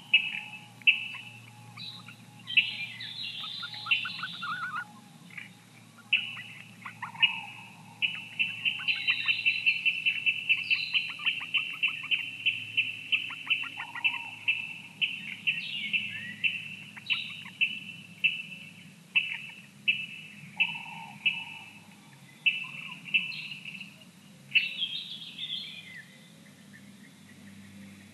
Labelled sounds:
Water Rail (Rallus aquaticus)
- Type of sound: song